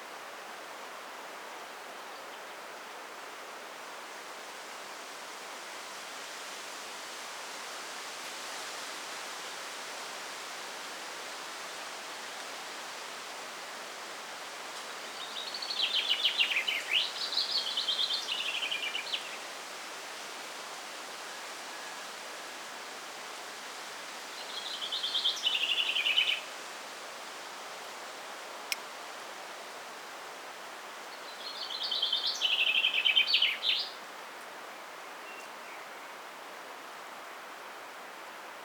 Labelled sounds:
Common Chaffinch (Fringilla coelebs)
- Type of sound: song